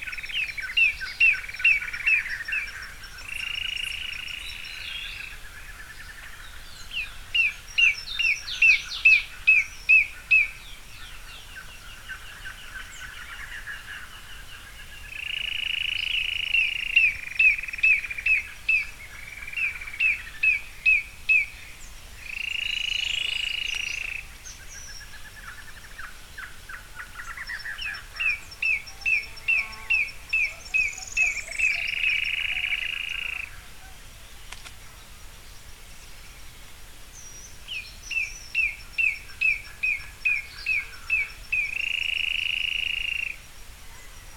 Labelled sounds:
Narrow-billed Antwren (Formicivora iheringi)
- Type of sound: song